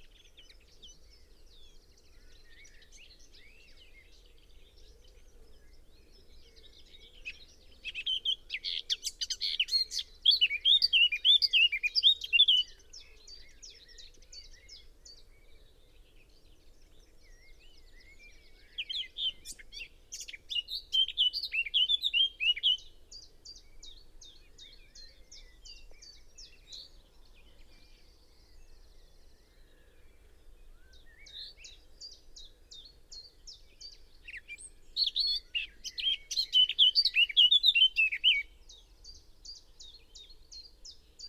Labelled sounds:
Eurasian Blackcap (Sylvia atricapilla)
- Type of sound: song